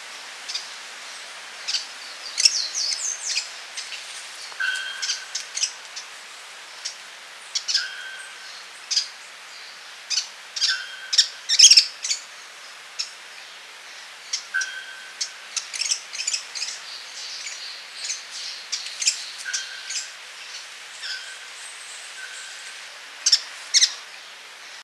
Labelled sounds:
Oustalet's Tyrannulet (Phylloscartes oustaleti)